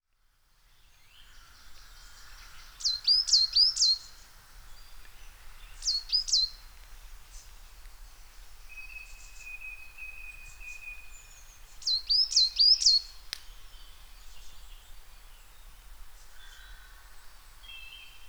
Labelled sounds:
Coal Tit (Periparus ater)
- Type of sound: song
- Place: Northaw, Herts, United Kingdom
- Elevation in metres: 120
- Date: 2024-03-16 08:43